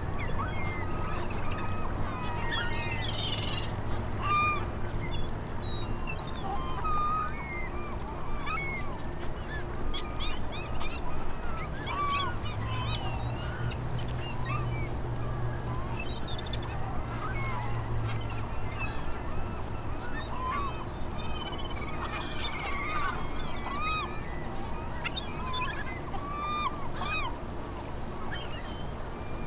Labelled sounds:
Glaucous-winged Gull (Larus glaucescens)
- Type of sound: call